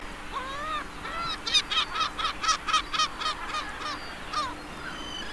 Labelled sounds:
Lesser Black-backed Gull (Larus fuscus)
- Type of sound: call
- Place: Zeebrugge, Belgium
- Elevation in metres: 0
- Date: 2001-08-10 14:00
- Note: ID certainty 100%. (Archiv. tape 110 side A track 5 seq. A)